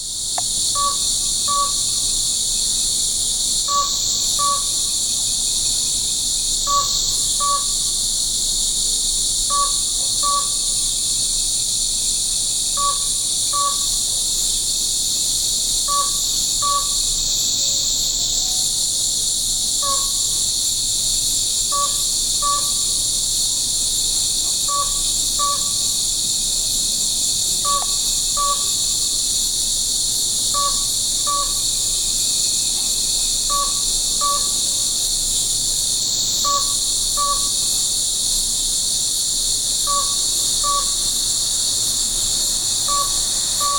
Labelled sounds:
Slaty-legged Crake (Rallina eurizonoides)
- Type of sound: call
- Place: 大地之愛, Miaoli County, Taiwan Province, Taiwan
- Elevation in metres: 50
- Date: 2015-07-20 22:15
- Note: • bird starts calling after sunset, continuously (!) till at least 01.00, but probably till deep in the night • recorded with digital camera integrated stereo mic in WAV form, no filtering • hilly with small plain, bushy, undergrowth, trees, tall grasses, small pond with amphibians • other animals seen: snakes, civets • temp 30c